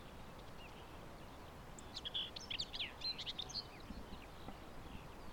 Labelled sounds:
Common Whitethroat (Curruca communis)
- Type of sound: song
- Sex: male
- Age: adult
- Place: Steps Hill, United Kingdom
- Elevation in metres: 240
- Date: 2020-05-07 10:00